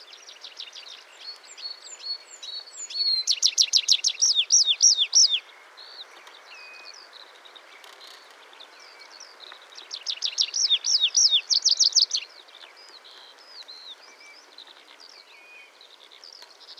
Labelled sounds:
Tree Pipit (Anthus trivialis)
- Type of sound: song